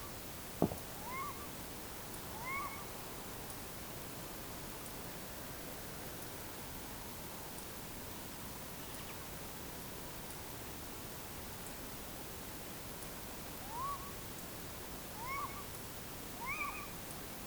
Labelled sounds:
Little Owl (Athene noctua)